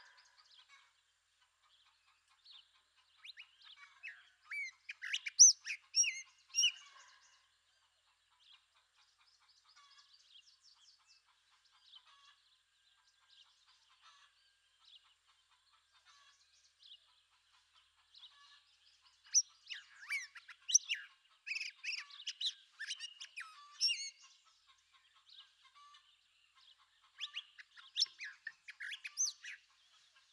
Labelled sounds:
Curve-billed Thrasher (Toxostoma curvirostre)
- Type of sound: song